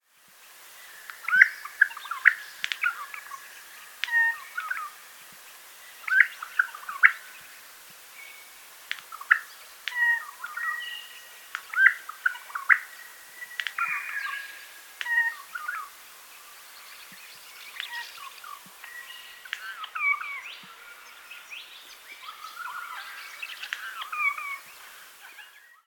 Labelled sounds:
Regent Honeyeater (Anthochaera phrygia)
- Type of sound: call, song
- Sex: male
- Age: adult
- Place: Capertee National Park, New South Wales, Australia
- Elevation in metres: 440
- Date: 2016-09-20 08:30
- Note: Same individual (BMNG) as recording XC660500. Good example of typical Blue Mountains type song sequence and mewing calls. High pass filter applied